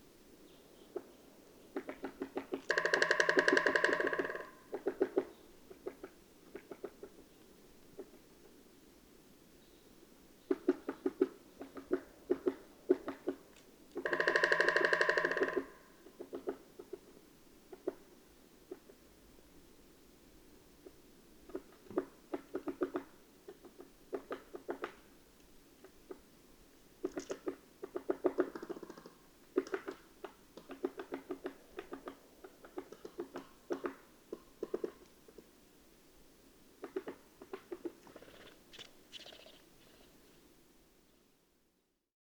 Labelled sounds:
Eurasian Three-toed Woodpecker (Picoides tridactylus)
- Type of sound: drumming